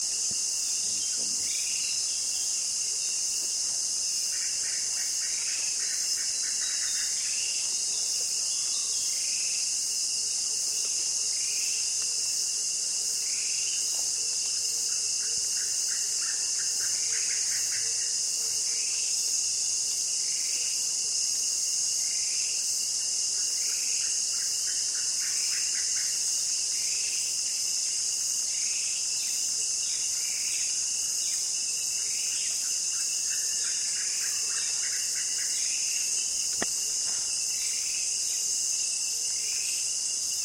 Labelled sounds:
Plain Greenbul (Eurillas curvirostris)
- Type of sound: call
- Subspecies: leonina
- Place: Walk into 'Abrafo forest'. From track W of R82. Near Odumase Abrafo. Near Kakum NP, Twifo, Central, Ghana
- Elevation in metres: 190
- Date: 2017-11-25 17:16